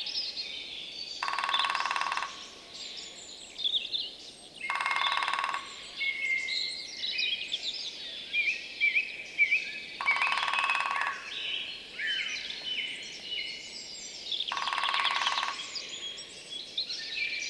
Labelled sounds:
Lesser Spotted Woodpecker (Dryobates minor)
- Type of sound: drumming